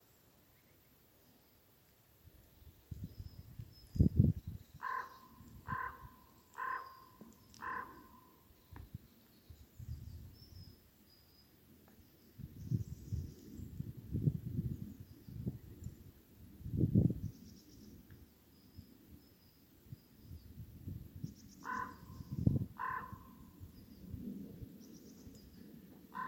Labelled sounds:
Northern Raven (Corvus corax)
- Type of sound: call
- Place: Lindholmen, Sweden
- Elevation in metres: 30
- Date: 2021-01-26 11:00